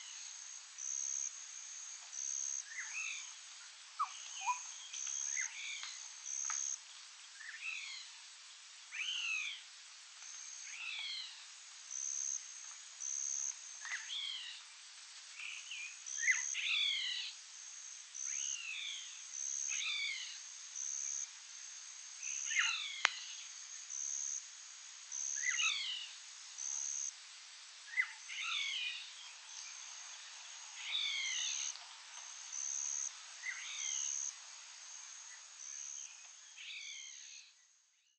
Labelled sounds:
Black-headed Oriole (Oriolus larvatus)